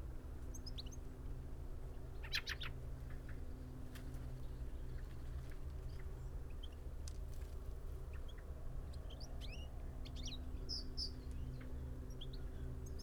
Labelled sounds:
Fieldfare (Turdus pilaris)